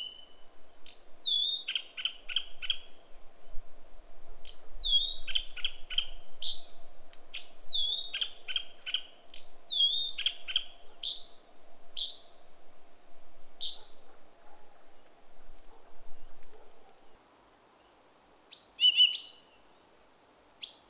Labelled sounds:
Blyth's Reed Warbler (Acrocephalus dumetorum)